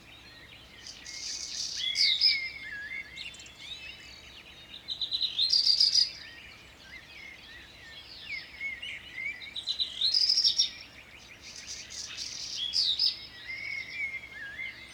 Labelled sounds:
Black Redstart (Phoenicurus ochruros)